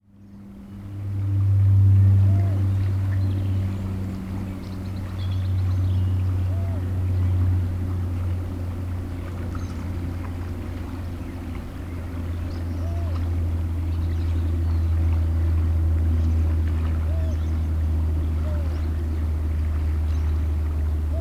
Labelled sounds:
Eurasian Eagle-Owl (Bubo bubo)
- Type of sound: call, song
- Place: Ludwigsburg (near Vaihingen an der Enz), Stuttgart, Baden-Württemberg, Germany
- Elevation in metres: 200
- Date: 2019-02-17 18:13